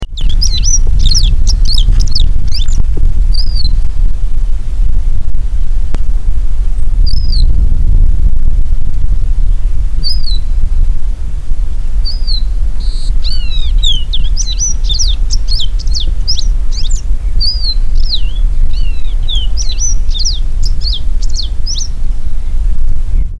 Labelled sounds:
Copper Seedeater (Sporophila bouvreuil)
- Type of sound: song
- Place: Airport area of Comandatuba, Una, Bahia, Brazil
- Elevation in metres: 9
- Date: 2009-01-29